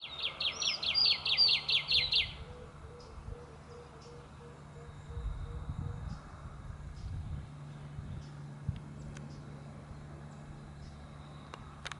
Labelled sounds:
Evergreen Forest Warbler (Bradypterus lopezi)
- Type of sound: song
- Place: Zomba, Southern Region, Malawi
- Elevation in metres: 1300
- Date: 2015-06-14 08:00